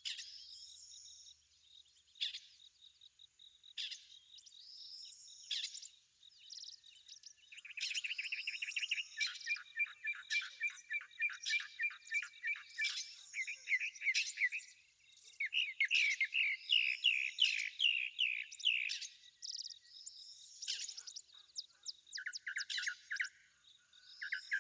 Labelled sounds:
Northern Mockingbird (Mimus polyglottos)
- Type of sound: song